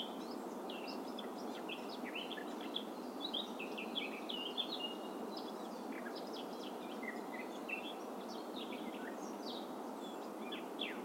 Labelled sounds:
Eurasian Blackcap (Sylvia atricapilla)
- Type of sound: song